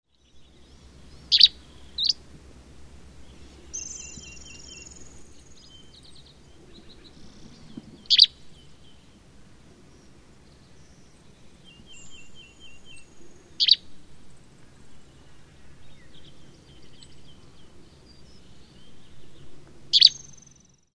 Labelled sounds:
American Grey Flycatcher (Empidonax wrightii)
- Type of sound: call
- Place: Deseret Land and Livestock Ranch, Rich County, Utah, United States
- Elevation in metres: 2100
- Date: 2013-06-01 09:30
- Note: Bird calling from top of sagebrush. Warm and calm day. Recording equipment: Telinga Pro 7 Dat mic, sound devices 702. Thanks to the Fenimores for taking me there!